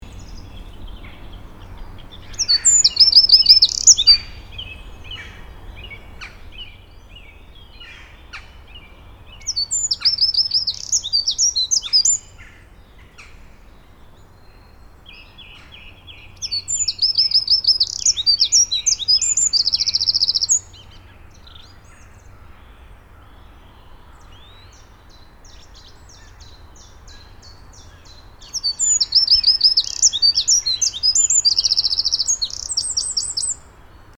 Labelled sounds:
Eurasian Wren (Troglodytes troglodytes)
- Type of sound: song
- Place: Panbos, Katwijk, Zuid-Holland, Netherlands
- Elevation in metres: 0
- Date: 2009-03-14